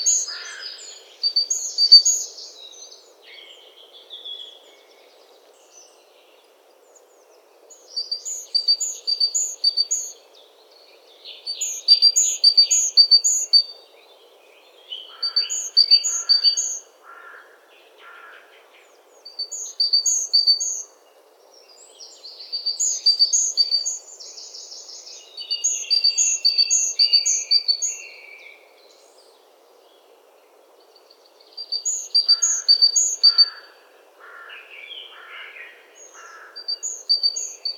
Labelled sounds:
Great Tit (Parus major)